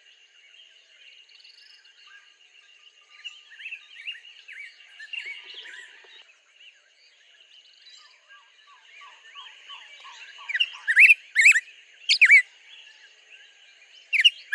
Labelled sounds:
Yellow Grosbeak (Pheucticus chrysopeplus)
- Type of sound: song